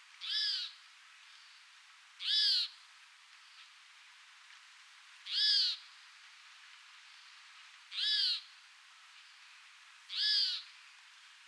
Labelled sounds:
Spotted Towhee (Pipilo maculatus)
- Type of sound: call